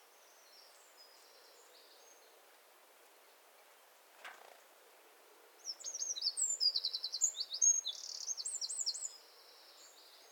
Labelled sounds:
Eurasian Wren (Troglodytes troglodytes)